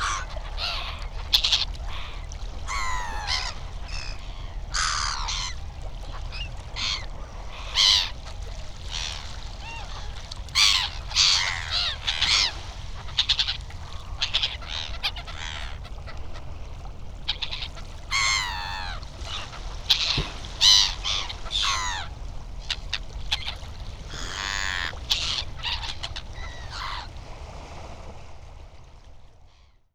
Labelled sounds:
Black-headed Gull (Chroicocephalus ridibundus)
- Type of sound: Different vocalizations